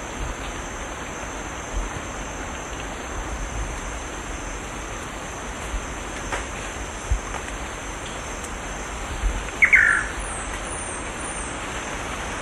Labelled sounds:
Blue-backed Manakin (Chiroxiphia pareola)
- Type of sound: song